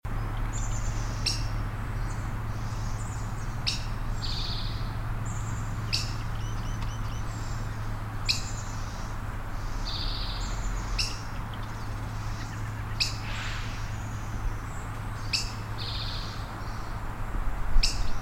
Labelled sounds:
Black-headed Grosbeak (Pheucticus melanocephalus)
- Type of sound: call
- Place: Swan Lake, Victoria, Vancouver Island, BC, Canada
- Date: 2012-07-11 07:05